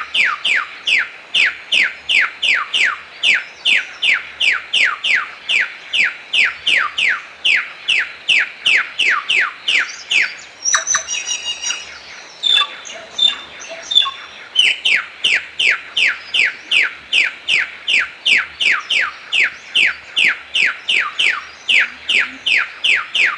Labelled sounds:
Bare-throated Whistler (Pachycephala nudigula)
- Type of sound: song